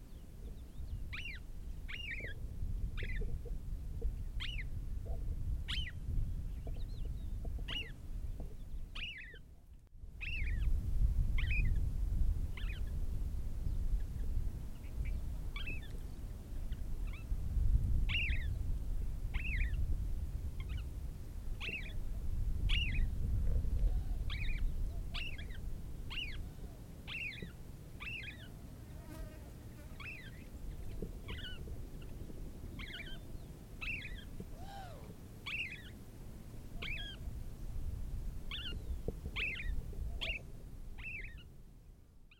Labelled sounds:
Grey Hypocolius (Hypocolius ampelinus)
- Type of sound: call